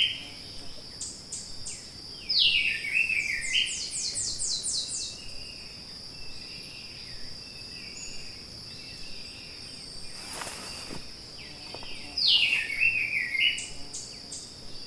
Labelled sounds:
White-breasted Wood Wren (Henicorhina leucosticta)
- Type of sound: song